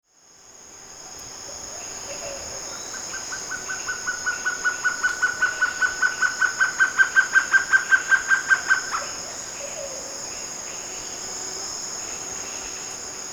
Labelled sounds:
Guianan Trogon (Trogon violaceus)
- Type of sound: song
- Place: Papaïchton, Abattis Kottica, French Guiana
- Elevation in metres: 50
- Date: 2011-09-14